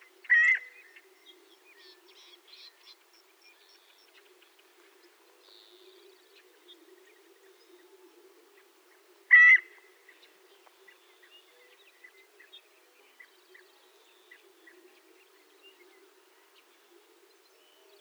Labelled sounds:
Scaled Quail (Callipepla squamata)